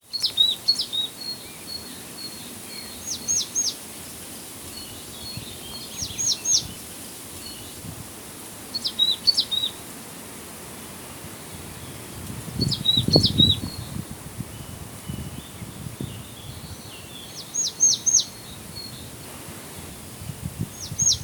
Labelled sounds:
Marsh Tit (Poecile palustris)
- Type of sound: song
- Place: Watermael-Boitsfort, Brussels, Belgium
- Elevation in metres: 110
- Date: 2013-06-02 11:00
- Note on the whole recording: Motorola + Audacity (Amplification + Noise reduction)